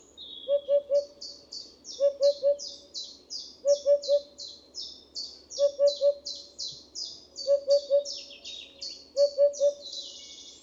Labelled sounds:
Eurasian Hoopoe (Upupa epops)
- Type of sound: call, raspy call, song
- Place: Fontainebleau, Seine-et-Marne, Île-de-France, France
- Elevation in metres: 130
- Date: 2020-05-18 06:00